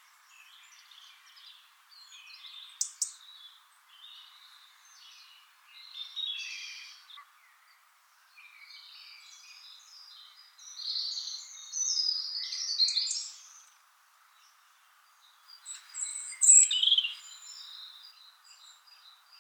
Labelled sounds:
European Robin (Erithacus rubecula)